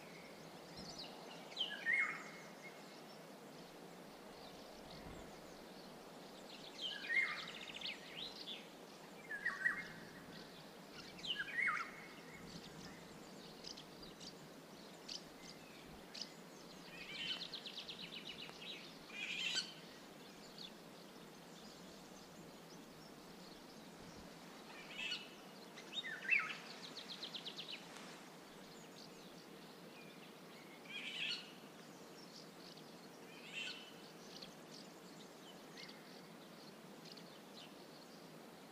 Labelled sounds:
Eurasian Golden Oriole (Oriolus oriolus)